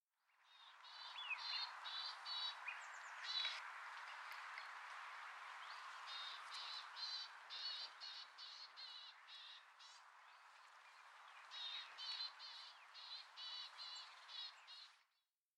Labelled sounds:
Willow Tit (Poecile montanus)
- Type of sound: call
- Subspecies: rhenanus
- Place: Natuurplas Breeveld, Woerden, Utrecht, Netherlands
- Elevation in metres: 0
- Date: 2022-02-07 16:17
- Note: Two birds foraging in low vegetation